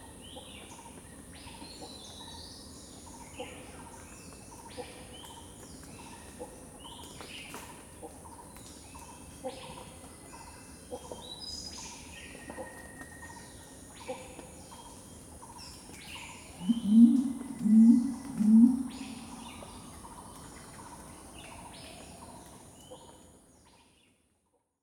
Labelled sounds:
Mountain Imperial Pigeon (Ducula badia)
- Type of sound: song